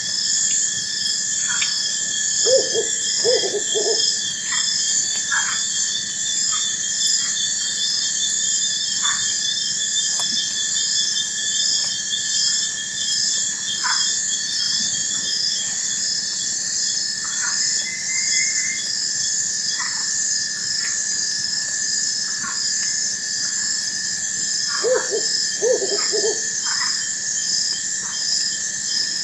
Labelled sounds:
African Wood Owl (Strix woodfordii)
- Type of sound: call